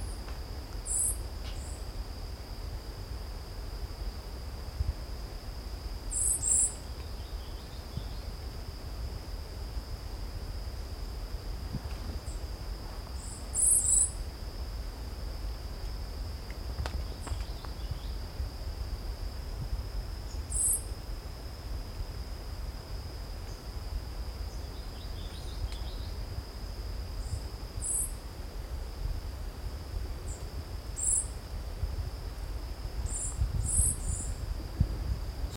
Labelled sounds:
Yellow-whiskered Bush Tanager (Chlorospingus parvirostris)
- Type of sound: call